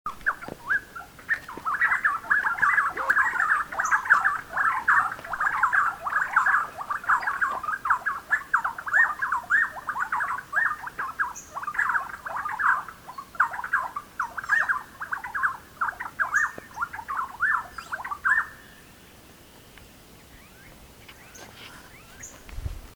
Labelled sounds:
Bicolored Wren (Campylorhynchus griseus)
- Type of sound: call, song
- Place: Barichara, Santander, Colombia
- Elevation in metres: 750
- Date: 2012-12-04 06:45
- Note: Dry forest habitat